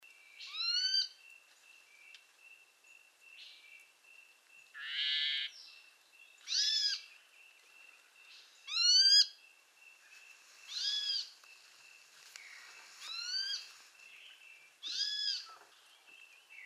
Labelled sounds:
Orange-billed Nightingale-Thrush (Catharus aurantiirostris)
- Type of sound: call, song
- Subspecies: clarus
- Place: Arroyo Hondo, Km 260 on Carretera 16 west of Yécora, Sonora, Mexico
- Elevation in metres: 1600
- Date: 2018-05-16 19:29